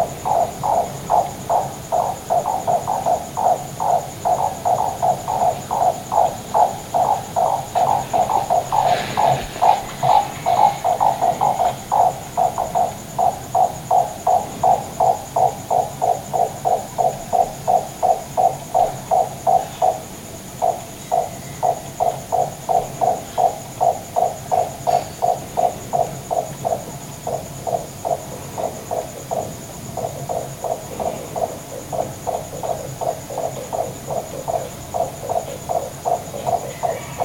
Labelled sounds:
Large-tailed Nightjar (Caprimulgus macrurus)